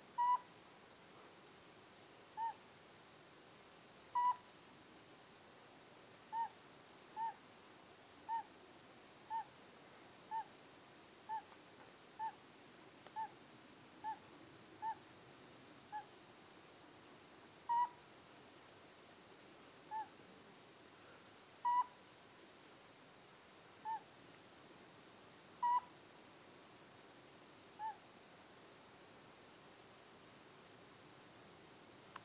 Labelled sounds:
Cyprus Scops Owl (Otus cyprius)
- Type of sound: song